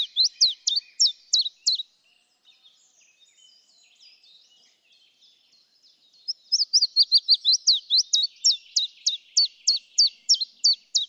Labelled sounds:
Common Chiffchaff (Phylloscopus collybita)